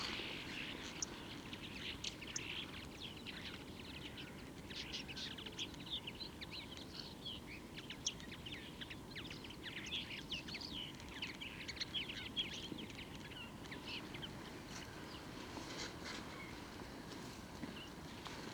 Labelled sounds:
Yellowhammer (Emberiza citrinella)
- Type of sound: flight call
- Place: Fort-Mahon-Plage, Somme, Hauts-de-France, France
- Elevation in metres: 0
- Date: 2018-12-28 09:00